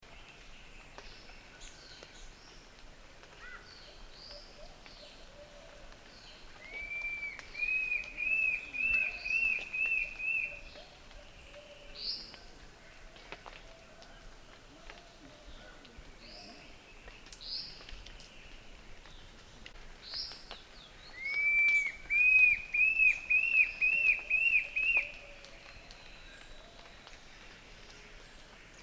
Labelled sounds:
Tufted Antshrike (Mackenziaena severa)
- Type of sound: song
- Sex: male
- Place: Reserva Biológica do Tinguá, Nova Iguaçu, RJ, Brazil
- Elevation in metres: 850
- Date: 2017-09-08 06:30